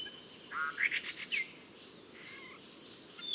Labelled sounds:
White-browed Scimitar Babbler (Pomatorhinus schisticeps)
- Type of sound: call
- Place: Kaeng Krachan National Park, Ban Krang, KM 15-18, Phetchaburi, Thailand
- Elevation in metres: 320
- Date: 2015-02-01 09:30